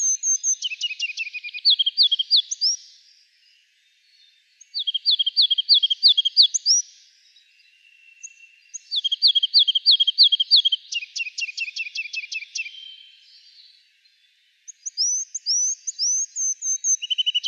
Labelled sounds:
Ruby-crowned Kinglet (Corthylio calendula)
- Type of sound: song